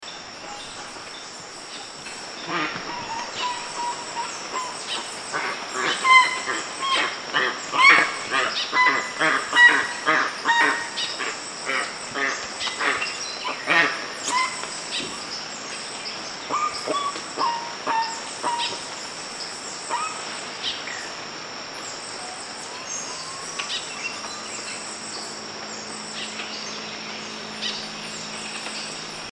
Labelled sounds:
Crested Guan (Penelope purpurascens)
- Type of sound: call
- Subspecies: aequatorialis
- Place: Esquinas lodge, Piedras Blancas NP, Puntarenas, Costa Rica
- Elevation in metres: 260
- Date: 2016-12-13 05:44